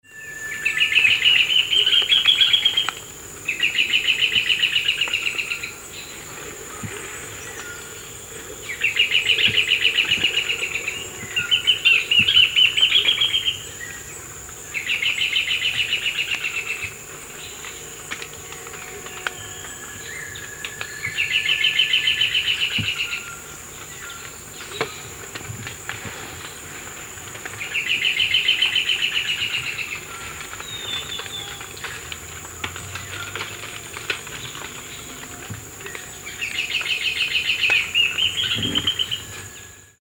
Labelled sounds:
Dusky Antbird (Cercomacroides tyrannina)
- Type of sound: duet
- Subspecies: tyrannina
- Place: Los Ríos: 'Río Palenque Science Center', Ecuador
- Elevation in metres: 200
- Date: 1995-12-02 11:00